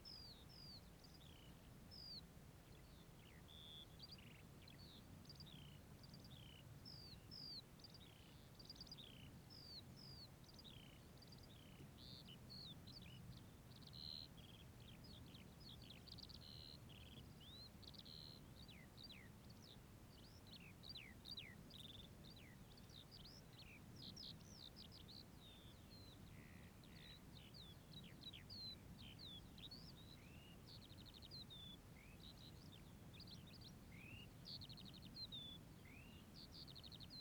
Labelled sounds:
Eurasian Skylark (Alauda arvensis)
- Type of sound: song